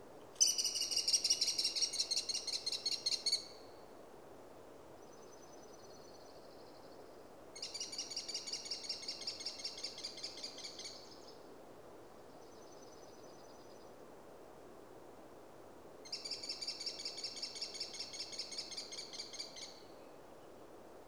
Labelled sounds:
American Kestrel (Falco sparverius)
- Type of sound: call
- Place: Mount Lorne, Yukon, Canada
- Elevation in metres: 900
- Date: 2021-06-11 07:30